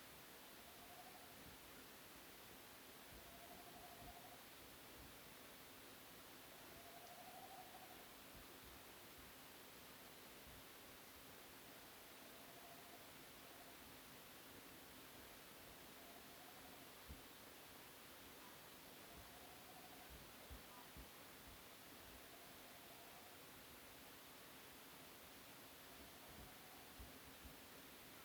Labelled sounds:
Tawny Owl (Strix aluco)